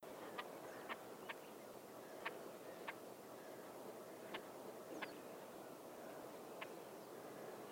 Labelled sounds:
Great Crested Grebe (Podiceps cristatus)
- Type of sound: call
- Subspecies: cristatus
- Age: adult
- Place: Natuurgebied Willeskop. (near Oudewater), Oudewater, Utrecht, Netherlands
- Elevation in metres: 0
- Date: 2020-03-18 07:30